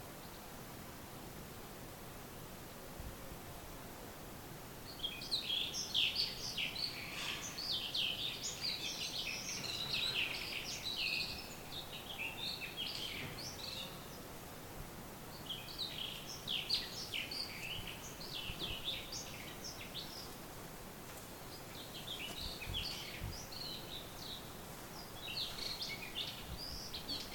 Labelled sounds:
Blue Rock Thrush (Monticola solitarius)
- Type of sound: song